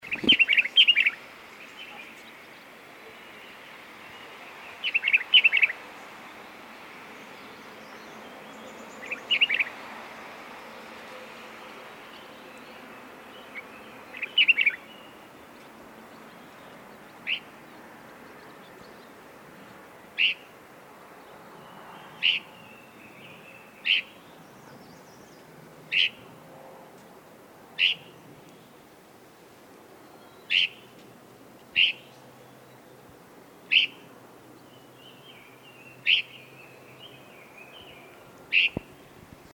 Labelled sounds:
Brown-breasted Bulbul (Pycnonotus xanthorrhous)
- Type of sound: call, song
- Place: Xi Shan, Kunming, China
- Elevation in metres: 2175
- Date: 2008-05-20 16:15